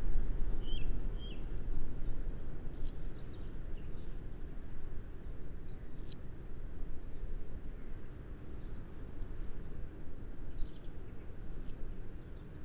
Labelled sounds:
Great Tit (Parus major)
- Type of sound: call